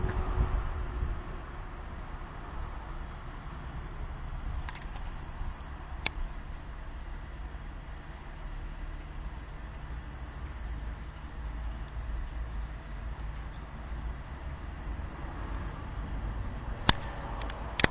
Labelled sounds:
Great Tit (Parus major)
- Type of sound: song
- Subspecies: major
- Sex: male
- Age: adult
- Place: Gmina Kęty (near Kęty), Powiat oświęcimski, Małopolskie, Poland
- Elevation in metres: 280
- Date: 2021-02-05 13:42
- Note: winter song